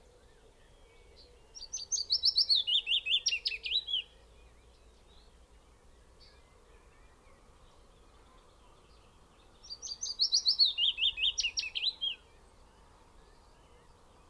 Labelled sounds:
Willow Warbler (Phylloscopus trochilus)
- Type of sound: song